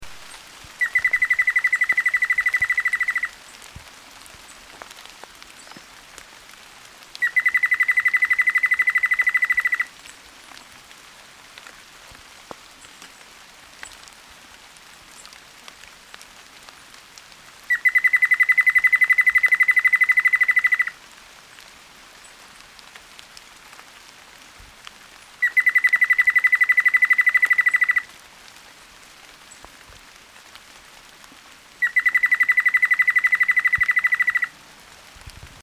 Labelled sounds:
Chestnut Antpitta (Grallaria blakei)
- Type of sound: song
- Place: Carpish tunnel, Peru